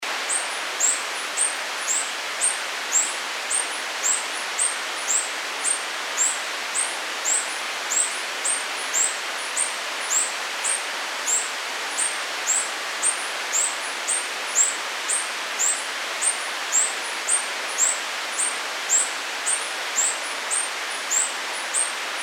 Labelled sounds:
Tawny-bellied Hermit (Phaethornis syrmatophorus)
- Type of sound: song
- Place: Huancabamba, Piura, Peru
- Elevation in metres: 2300
- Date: 2014-06-12 10:00
- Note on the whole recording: Long after playback from an unseen bird (but seen when responding to playback) singing from understory of a small patch of primary subtropical forest by rushing river